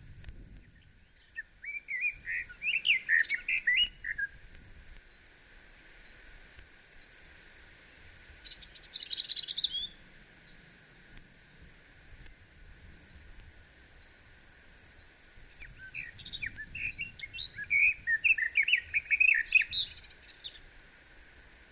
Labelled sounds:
Garden Warbler (Sylvia borin)
- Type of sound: song